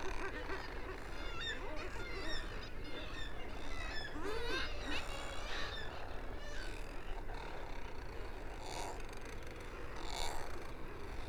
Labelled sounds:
Razorbill (Alca torda)
- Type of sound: call